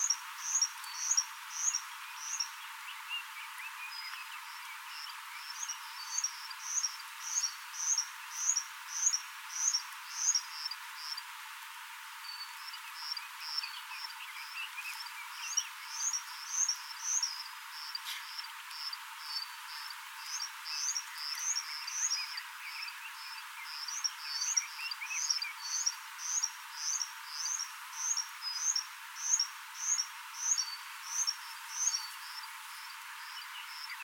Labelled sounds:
Russet Bush Warbler (Locustella mandelli)
- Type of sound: song